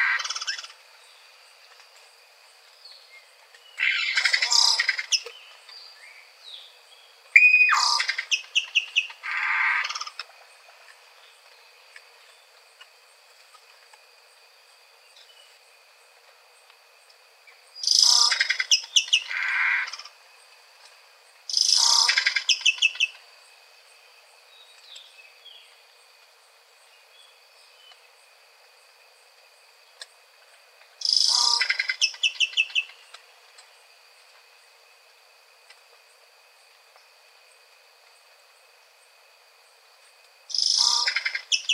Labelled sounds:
Vogelkop Bowerbird (Amblyornis inornata)